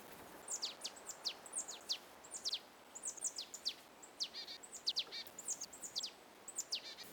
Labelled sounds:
Marsh Tit (Poecile palustris)
- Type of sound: call, various calls
- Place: Saint-Léger-en-Yvelines, Yvelines, Île-de-France, France
- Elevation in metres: 130
- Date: 2021-02-13 08:00